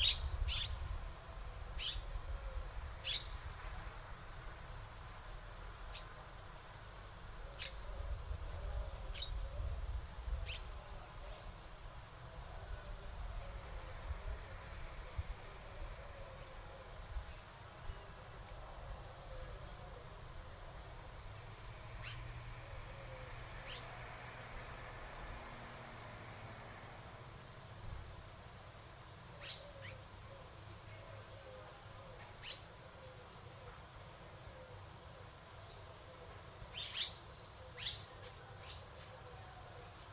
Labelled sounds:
Red-rumped Swallow (Cecropis daurica)